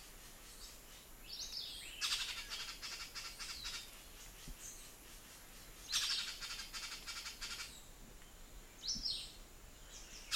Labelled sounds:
Yucatan Woodpecker (Melanerpes pygmaeus)
- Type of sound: call